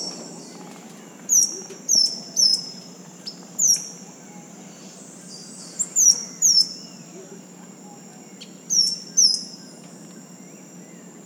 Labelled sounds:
Blue-backed Tanager (Cyanicterus cyanicterus)